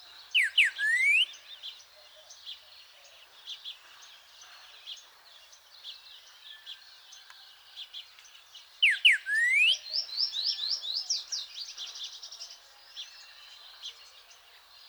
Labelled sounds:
Cinnamon-bellied Saltator (Saltator grandis)
- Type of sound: song
- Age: adult
- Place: Oaxaca, San Augustin Etla, terreno de Golf, Mexico
- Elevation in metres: 1700
- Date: 2023-06-06 07:56